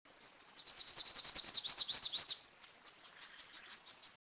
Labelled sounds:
Lucy's Warbler (Leiothlypis luciae)
- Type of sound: song
- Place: Patagonia Lake, Santa Cruz County, AZ, United States
- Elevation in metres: 1180
- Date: 2009-03-31 8:30